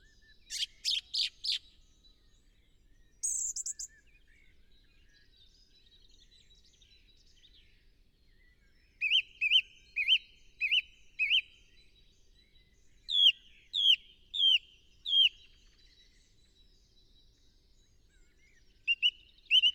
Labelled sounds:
Song Thrush (Turdus philomelos)
- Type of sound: song